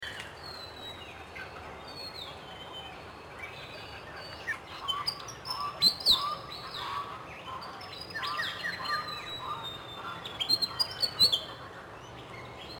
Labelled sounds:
White-throated Gerygone (Gerygone olivacea)
- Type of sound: call
- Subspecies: olivacea
- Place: Tweed Heads South, New South Wales, Australia
- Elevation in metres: 0
- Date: 2012-08-23 08:00
- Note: A bird calling from trees in a wetland